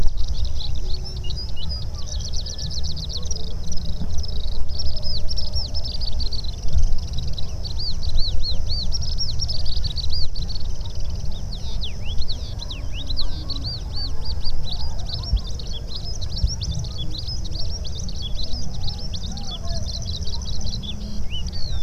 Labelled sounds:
Bengal Bush Lark (Mirafra assamica)
- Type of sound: song
- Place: Nalchity Upazila, Jhalokati District, Barisal Division, Bangladesh
- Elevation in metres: 10
- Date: 2018-12-22 08:30